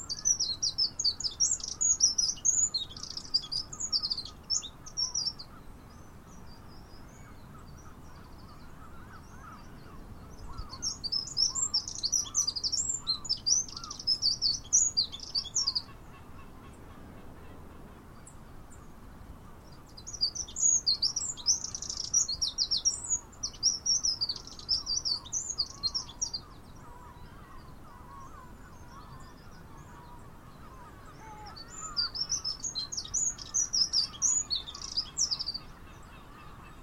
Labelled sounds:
Eurasian Wren (Troglodytes troglodytes)
- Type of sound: song